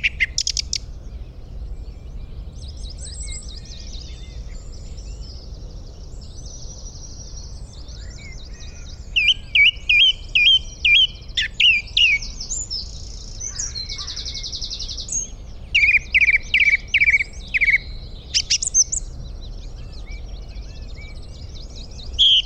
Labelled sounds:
Song Thrush (Turdus philomelos)
- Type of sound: song